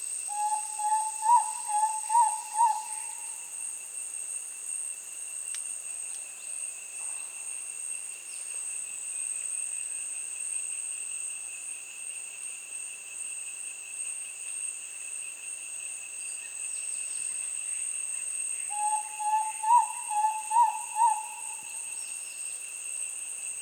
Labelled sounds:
Spotted Antpitta (Hylopezus macularius)
- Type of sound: song